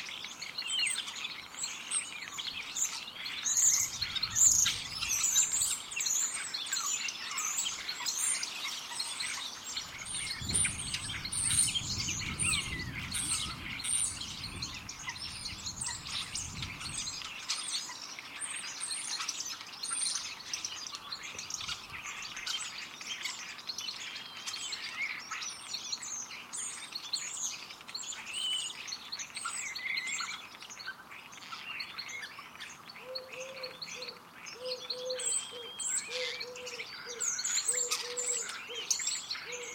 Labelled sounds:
Common Starling (Sturnus vulgaris)